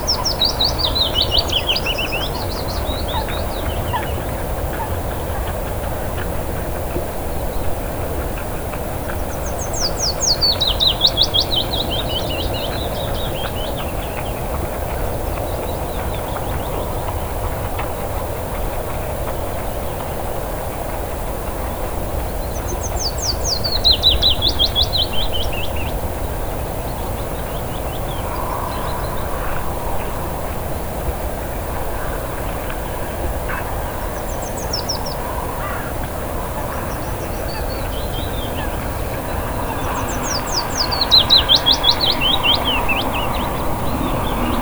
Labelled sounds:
Willow Warbler (Phylloscopus trochilus)
- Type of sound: song